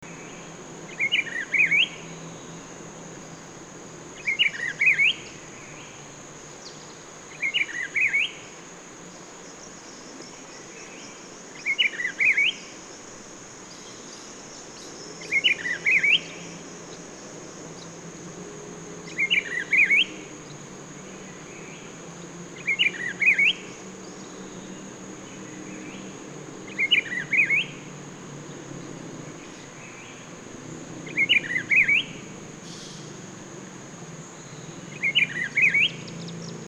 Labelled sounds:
Rufous-browed Peppershrike (Cyclarhis gujanensis)
- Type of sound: song
- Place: Henri Pittier National Park, Mario Briceno Iragorry, Aragua, Venezuela
- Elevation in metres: 1200
- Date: 2009-02-11 09:00